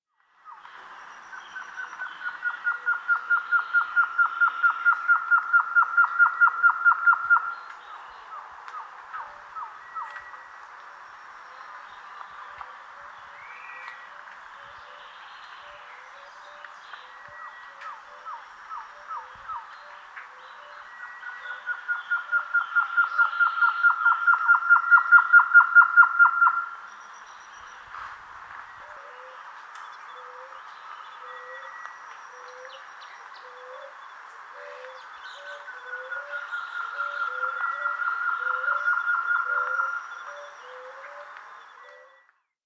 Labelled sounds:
Blue-crowned Trogon (Trogon curucui)
- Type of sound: song
- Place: Morro de Calzada, San Martín, Peru
- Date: 2008-01-01 06:45
- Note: ID certainty 90%. (Archiv. tape 524 side A track 79 seq. A)